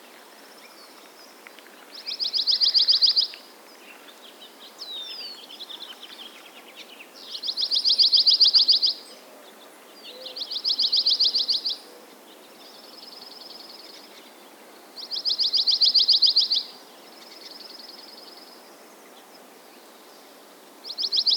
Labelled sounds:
Dark-eyed Junco (Junco hyemalis)
- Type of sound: song